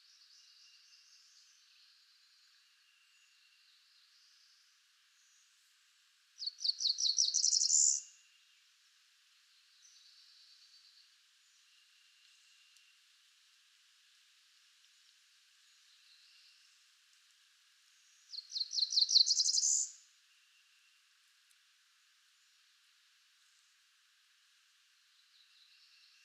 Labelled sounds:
Cerulean Warbler (Setophaga cerulea)
- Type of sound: song